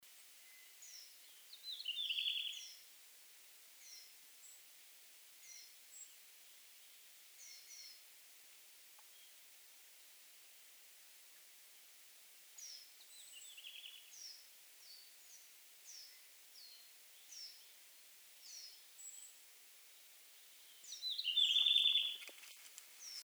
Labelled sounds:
Red-flanked Bluetail (Tarsiger cyanurus)
- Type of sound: call
- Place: Erdene, Ulaanbaatar (approx location), Mongolia
- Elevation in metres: 2000
- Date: 2019-05-21 17:41